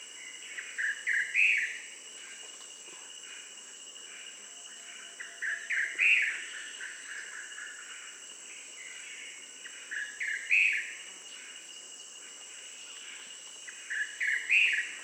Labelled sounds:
Yellow-bearded Greenbul (Criniger olivaceus)
- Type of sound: song